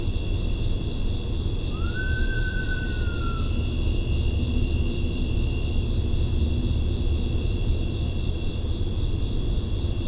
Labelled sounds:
Eastern Screech Owl (Megascops asio)
- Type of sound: song
- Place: Elkins Park, PA, United States
- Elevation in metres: 60
- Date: 2023-09-06 03:25